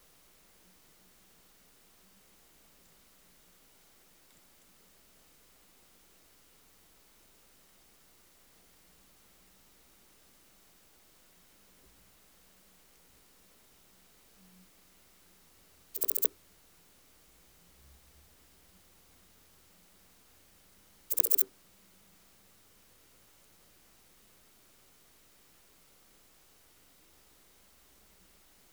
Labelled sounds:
Graceful Bush-cricket (Pachytrachis gracilis)
- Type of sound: calling song